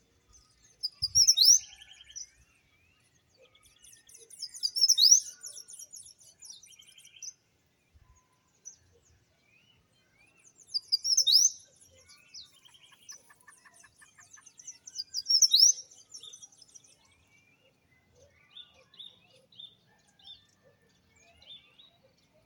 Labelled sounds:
Isthmian Wren (Cantorchilus elutus)
- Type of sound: song